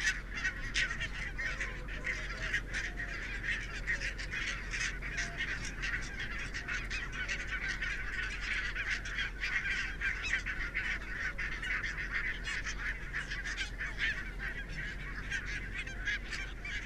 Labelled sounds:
Barnacle Goose (Branta leucopsis)